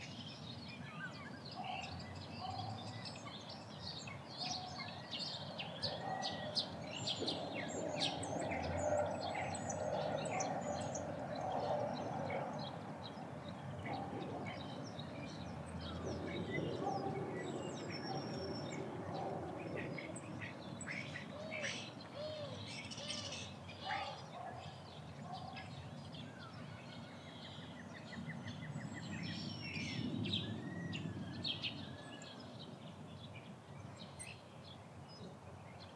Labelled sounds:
Common Starling (Sturnus vulgaris)
- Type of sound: group-display-ritual?, alarm call, call, flight call
- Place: Bobingen / Schwettinger -in Bayern, Germany
- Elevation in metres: 516
- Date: 2022-03-13